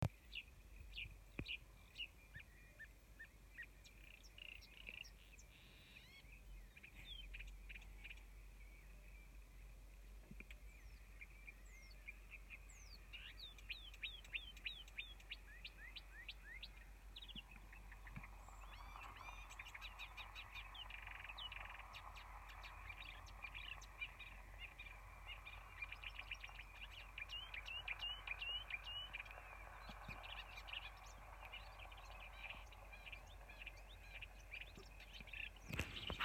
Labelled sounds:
Marsh Warbler (Acrocephalus palustris)
- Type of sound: song
- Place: Uldum, Hedensted Municipality, Central Denmark Region, Denmark
- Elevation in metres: 50
- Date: 2020-05-25 21:52